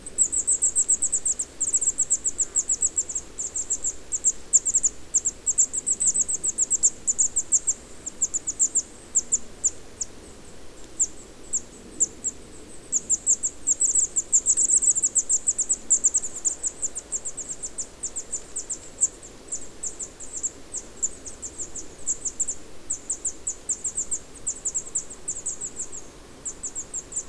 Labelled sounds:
Goldcrest (Regulus regulus)
- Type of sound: begging call
- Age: juvenile
- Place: Bullion, Yvelines, Île-de-France, France
- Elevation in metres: 120
- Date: 2012-08-03 12:00
- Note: 3 juveniles